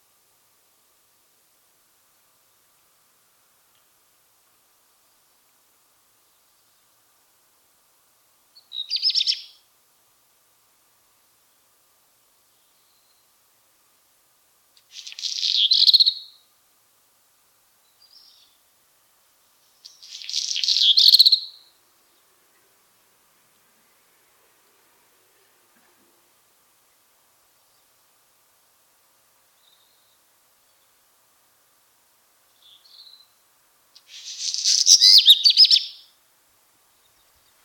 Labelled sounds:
Black Redstart (Phoenicurus ochruros)
- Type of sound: song